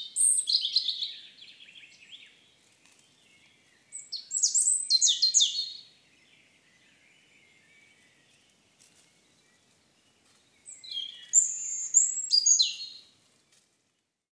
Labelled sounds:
European Robin (Erithacus rubecula)
- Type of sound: song